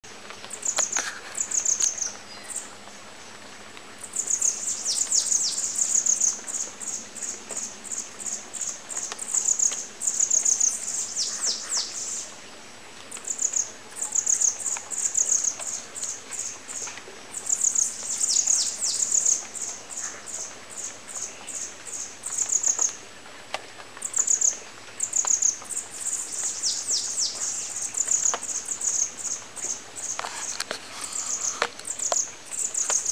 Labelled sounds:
Sapphire-spangled Emerald (Chionomesa lactea)
- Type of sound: song
- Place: Inhotim, Brumadinho, Minas Gerais State, Brazil
- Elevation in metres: 900
- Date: 2008-07-16 06:10